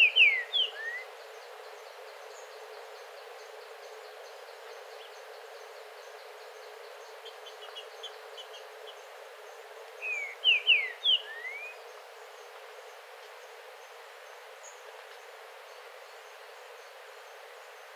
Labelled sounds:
Green-winged Saltator (Saltator similis)
- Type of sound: song